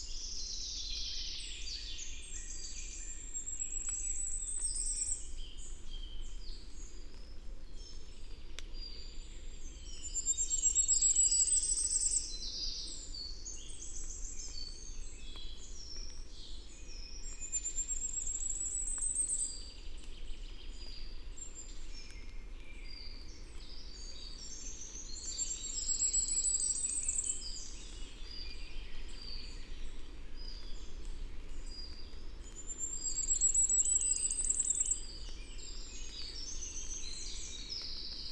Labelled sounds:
Common Firecrest (Regulus ignicapilla)